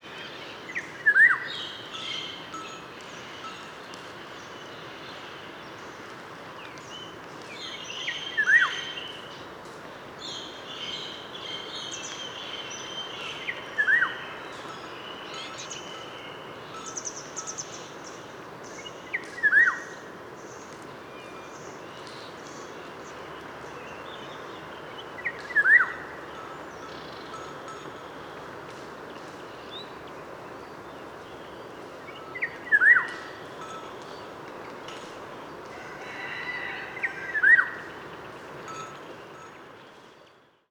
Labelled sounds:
Slender-billed Oriole (Oriolus tenuirostris)
- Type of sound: song
- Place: Da Lat area, Lam Dong Province, Vietnam
- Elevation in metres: 1500
- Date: 2013-01-06 07:50